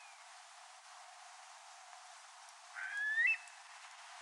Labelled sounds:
Eurasian Curlew (Numenius arquata)
- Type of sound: flight call
- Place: Westbroek, De Bilt, Utrecht, Netherlands
- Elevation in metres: 0
- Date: 2019-08-26 11:00